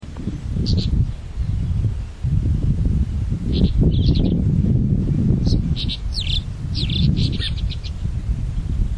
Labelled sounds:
Brown-chested Martin (Progne tapera)
- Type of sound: song
- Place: Banhado do Maçarico region, Rio Grande, Rio Grande do Sul, Brazil
- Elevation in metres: 8
- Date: 2011-12-07 09:00
- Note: In grassland in grassland-wetland mosaic; group flying near Furnarius rufus nest